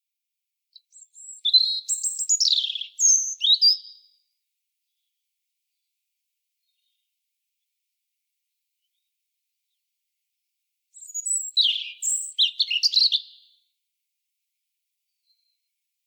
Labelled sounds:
European Robin (Erithacus rubecula)
- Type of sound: song
- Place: Essen-Werden, Ruhrgebiet, Nordrhein-Westfalen, Germany
- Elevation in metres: 80
- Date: 2017-03-25 04:45